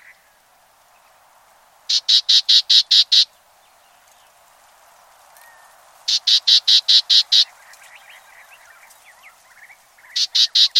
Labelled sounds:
Black-tailed Gnatcatcher (Polioptila melanura)
- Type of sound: song